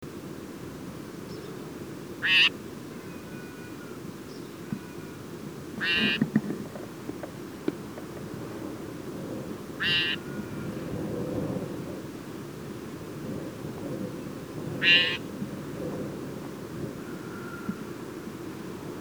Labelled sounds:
Great Grey Shrike (Lanius excubitor)
- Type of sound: alarm call
- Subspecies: koenigi
- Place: Isla de Lanzarote (near Teguise), Las Palmas, Canary Islands, Spain
- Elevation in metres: 80
- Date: 2003-03-18 11:30
- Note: prés du nid